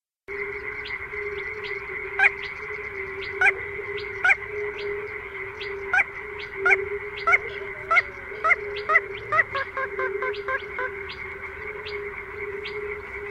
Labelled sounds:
Little Crake (Zapornia parva)
- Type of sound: call
- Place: Biebrza Marshes, Poland
- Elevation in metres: 110
- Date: 2009-05-08 22:14